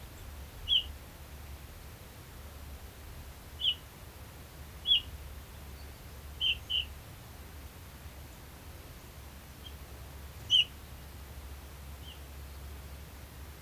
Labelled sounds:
Eurasian Bullfinch (Pyrrhula pyrrhula)
- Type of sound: call
- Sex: female
- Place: Moncarapacho, Olhão, Faro, Portugal
- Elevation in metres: 200
- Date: 2020-10-31 09:00